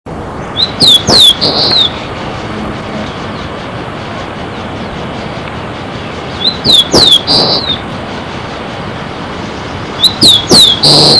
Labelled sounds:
Rufous-collared Sparrow (Zonotrichia capensis)
- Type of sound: song
- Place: Reserva Nacional Altos de Lircay, VII Region., Chile
- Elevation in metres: 1600
- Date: 2003-01-08 00:03